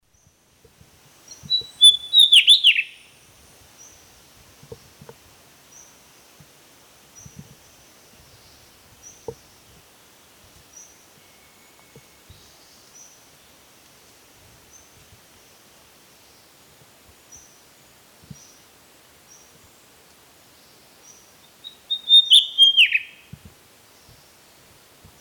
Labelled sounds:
Grey-bellied Tesia (Tesia cyaniventer)
- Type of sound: song
- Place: Mount Lang Bian, Vietnam
- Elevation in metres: 1800
- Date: 2013-02-14 00:00